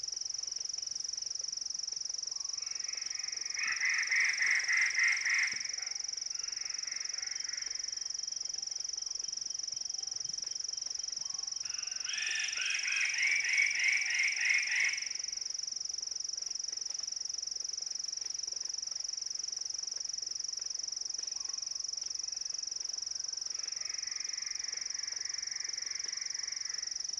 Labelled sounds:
Standardwing (Semioptera wallacii)
- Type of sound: song